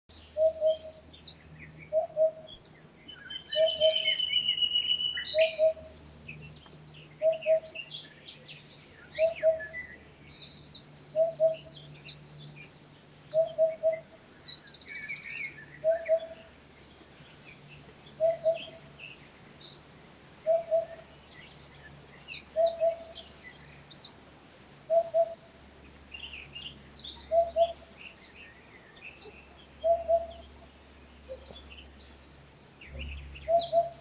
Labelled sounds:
Eurasian Hoopoe (Upupa epops)
- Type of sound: song
- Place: Dahme-Spreewald (near Heidesee), Brandenburg, Germany
- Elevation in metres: 40
- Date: 2016-05-16 07:25